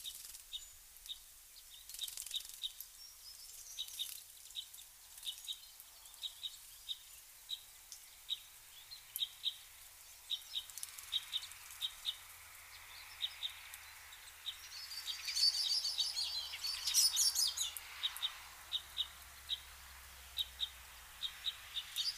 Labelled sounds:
Red Crossbill (Loxia curvirostra)